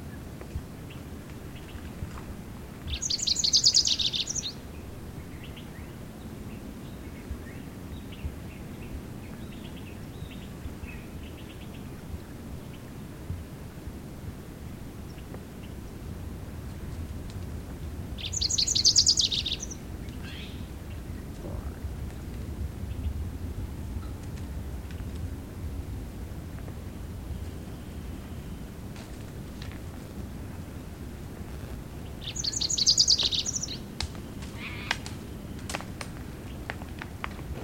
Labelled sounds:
Rufous-crowned Sparrow (Aimophila ruficeps)
- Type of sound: song